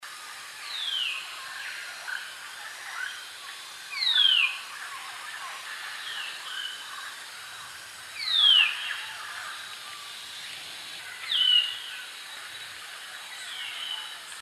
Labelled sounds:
Band-tailed Manakin (Pipra fasciicauda)
- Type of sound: call, song
- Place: Parque Estadual Chandless, Santa Rosa do Purus, Acre, Brazil
- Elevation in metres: 250
- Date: 2008-08-04 8:25